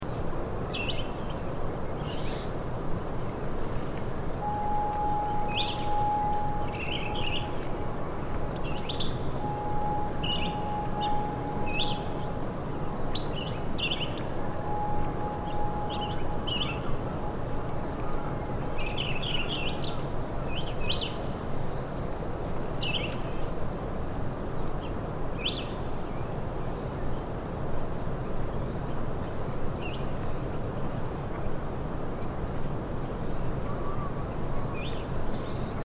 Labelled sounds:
Purple Finch (Haemorhous purpureus)
- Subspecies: californicus